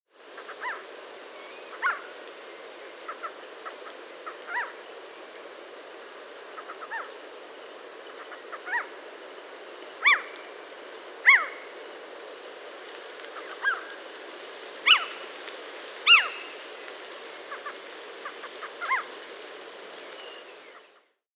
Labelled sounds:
Racket-tailed Roller (Coracias spatulatus)
- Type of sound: call
- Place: Lukusuzi NP, Eastern province, Zambia
- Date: 2017-12-07 17:00